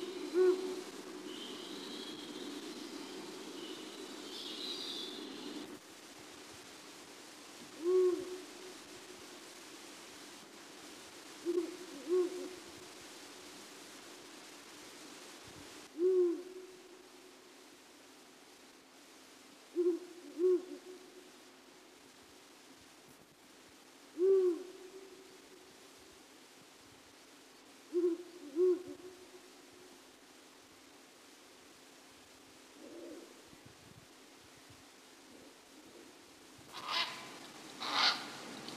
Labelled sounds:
Ural Owl (Strix uralensis)
- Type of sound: call